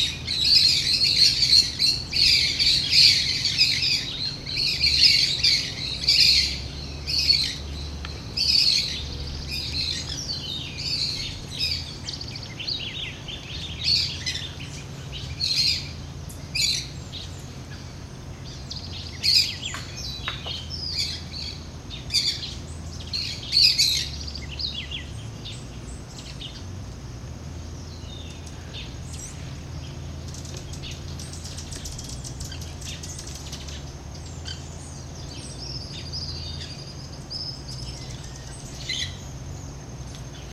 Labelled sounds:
Maroon-tailed Parakeet (Pyrrhura melanura)
- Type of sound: call